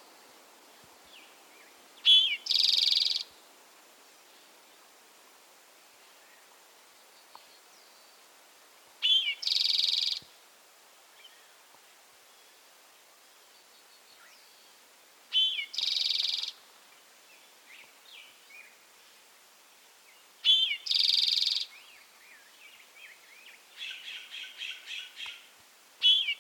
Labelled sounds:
Spotted Towhee (Pipilo maculatus)
- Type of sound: song